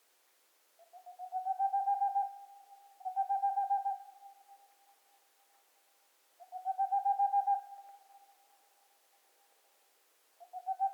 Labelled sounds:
Boreal Owl (Aegolius funereus)
- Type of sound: song
- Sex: male
- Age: adult
- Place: Stolowe Mts. National Park, Kłodzko County, Lower Silesian Voivodeship, Poland
- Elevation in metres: 700
- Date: 2020-04-02 19:05
- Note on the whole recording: boreal forest, the same as xc688537